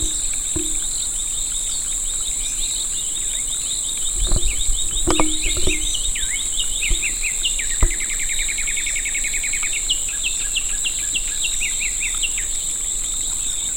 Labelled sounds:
Black-striped Sparrow (Arremonops conirostris)
- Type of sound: song
- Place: Guaduas, Cundinamarca, Colombia
- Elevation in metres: 1400
- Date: 2017-02-09 04:30
- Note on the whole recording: One individual singing very constantly inside a bush into a pasture. Recording distance was probably 10 meters or more